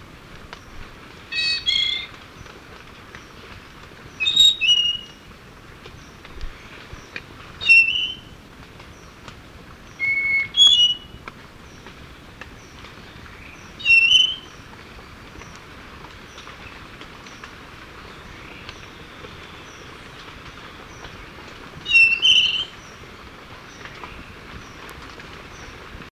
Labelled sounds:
Speckled Nightingale-Thrush (Catharus maculatus)
- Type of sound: song